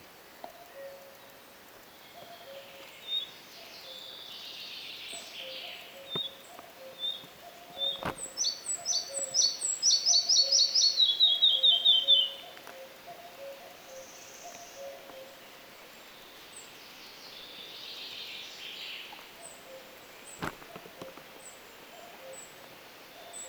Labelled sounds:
Red-breasted Flycatcher (Ficedula parva)
- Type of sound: call, song
- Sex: male
- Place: Gmina Żmigród (near Borek), Powiat trzebnicki, Dolnośląskie, Poland
- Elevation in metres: 90
- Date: 2021-06-06 10:23
- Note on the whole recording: Comments: Same bird as XC654887. Recording modifications: No edits. Recorded using Olympus LS-P1. Habitat (inc. vegetation and level): Mixed forest, with carr elements. Bird singing from canopy. Behaviour: Moving within the canopy, singing while perched after a movement. Sex: Male. Weather and other conditions: Sunny morning with no wind. Comments on other birds: None